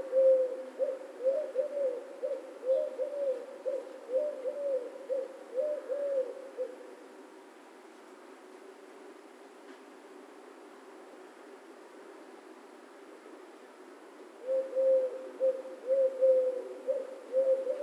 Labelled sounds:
Eurasian Collared Dove (Streptopelia decaocto)
- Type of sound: song